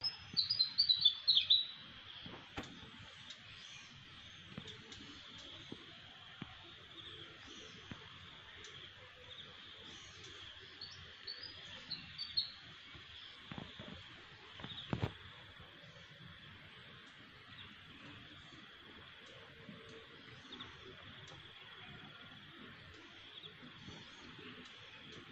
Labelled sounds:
Olive Sunbird (Cyanomitra olivacea)
- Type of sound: call, song
- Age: adult
- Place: Chama forest, Meru, Arusha Region, Tanzania
- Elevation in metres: 1300
- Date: 2020-10-22 10:59
- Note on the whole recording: a bird feeding on camel foot flowers